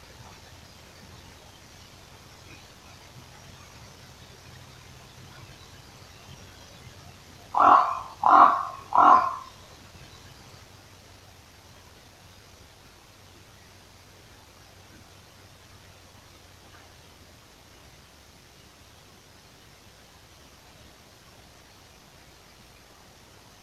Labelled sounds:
Northern Raven (Corvus corax)